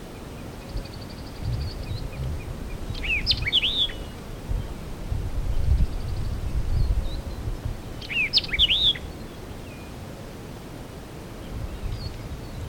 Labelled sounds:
White-eyed Vireo (Vireo griseus)
- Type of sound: song